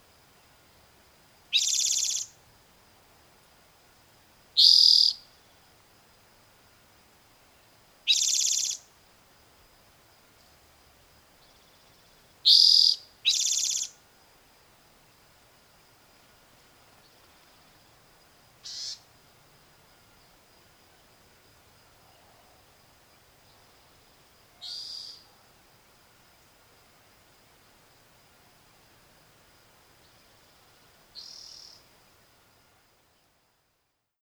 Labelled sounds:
Spotted Towhee (Pipilo maculatus)
- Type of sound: song